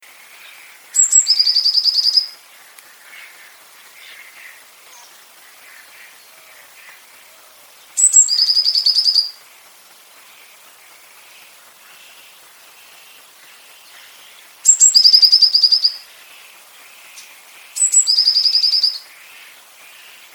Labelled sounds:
Eurasian Blue Tit (Cyanistes caeruleus)
- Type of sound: Call
- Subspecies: caeruleus
- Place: Fontenebro, Collado Villalba, Madrid, Spain
- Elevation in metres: 980
- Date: 2009-05-10